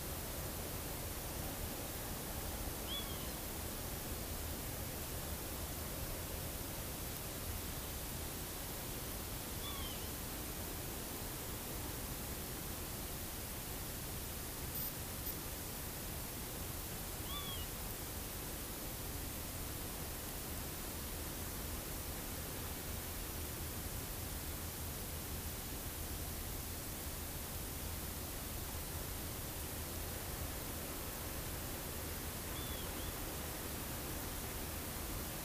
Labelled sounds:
Northern Lapwing (Vanellus vanellus)
- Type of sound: call, flight call, nocturnal flight call
- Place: Flamborough, East Riding of Yorkshire, United Kingdom
- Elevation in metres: 40
- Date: 2022-05-18 01:51